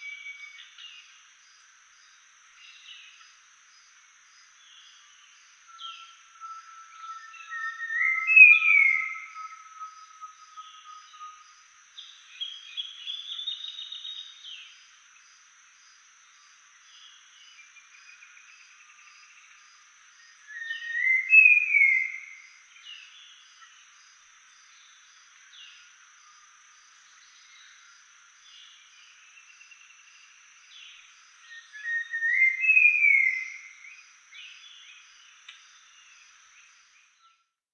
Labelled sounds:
Slate-colored Grosbeak (Saltator grossus)
- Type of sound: song